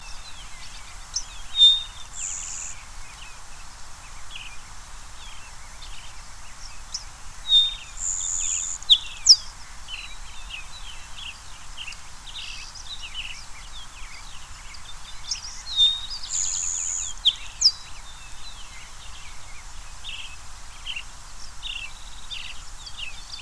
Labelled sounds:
Sierra Madre Sparrow (Xenospiza baileyi)
- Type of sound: song
- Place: La Cima, Distrito F, Mexico
- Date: 2003-04-18 07:30
- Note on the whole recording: ID certainty 100%. (Archiv. tape 169 side A track 23 seq. A)